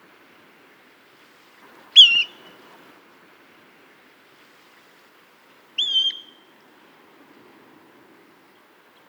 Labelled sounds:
Grey Plover (Pluvialis squatarola)
- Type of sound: alarm call, flight call
- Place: Trappola near Principina a Mare, Grosseto, Tuscany, Italy
- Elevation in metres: 0
- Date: 2013-11-16 16:00